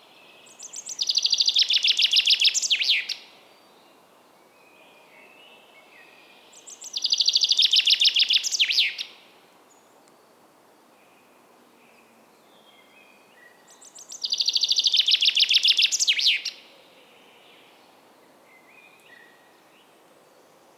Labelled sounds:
Common Chaffinch (Fringilla coelebs)
- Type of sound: song